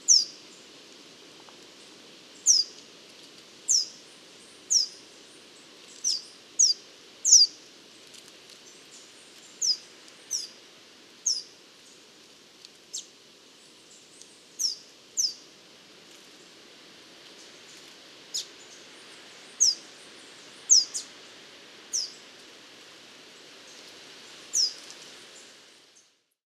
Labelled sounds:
Black-and-yellow Tanager (Chrysothlypis chrysomelas)
- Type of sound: call